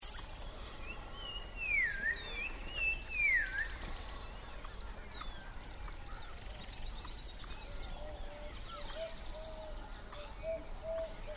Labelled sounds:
Black-crowned Tchagra (Tchagra senegalus)
- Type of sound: Song
- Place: South Luangwa National Park Lodge, Zambia
- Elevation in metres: 520
- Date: 2007-05-02 06:00